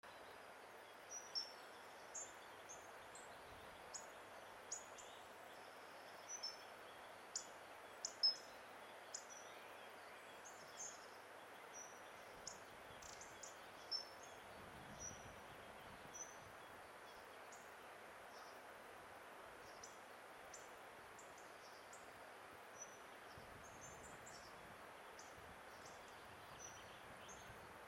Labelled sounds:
Hawfinch (Coccothraustes coccothraustes)
- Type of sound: call
- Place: río jándula, sierra de andújar, jaén, andalucía, Spain
- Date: 2017-03-17